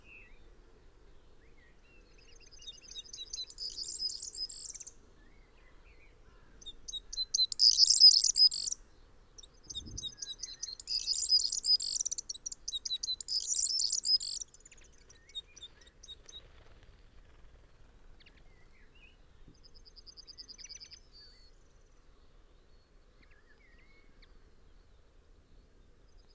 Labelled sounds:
Corn Bunting (Emberiza calandra)
- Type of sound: song
- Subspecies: calandra
- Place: Ryedale District (near West Lutton), North Yorkshire, England, United Kingdom
- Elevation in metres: 90
- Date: 2022-05-17 05:43